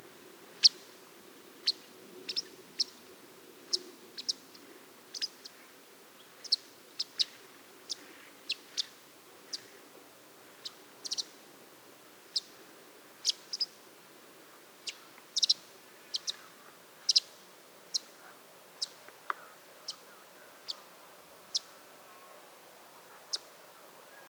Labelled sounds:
White Wagtail (Motacilla alba)
- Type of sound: flight call
- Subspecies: alba
- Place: Seelhausener See, Sachsen, Germany
- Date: 2013-08-30